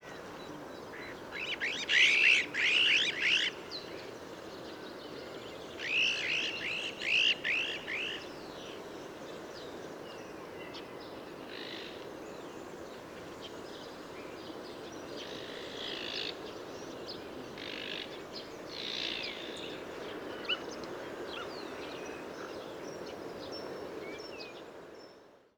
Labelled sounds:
Iberian Magpie (Cyanopica cooki)
- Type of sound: call
- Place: Medina, Avila Province, Spain
- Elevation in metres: 750
- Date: 2013-03-28 09:16